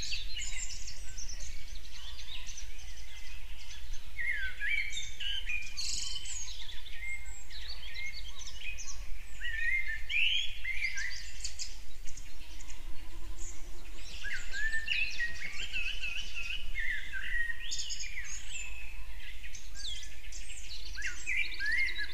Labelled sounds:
Common Blackbird (Turdus merula)
- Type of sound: song